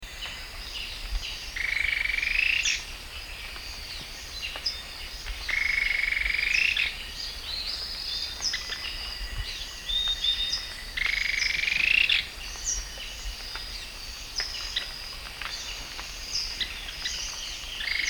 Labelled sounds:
Yellow Tyrannulet (Capsiempis flaveola)
- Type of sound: song
- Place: Bahia; Una, Ecoparque, Brazil
- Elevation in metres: 50
- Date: 2004-03-12